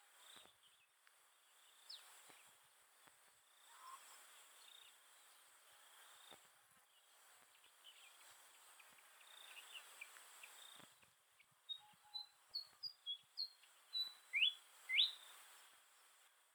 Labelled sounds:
Malaysian Pied Fantail (Rhipidura javanica)
- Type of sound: song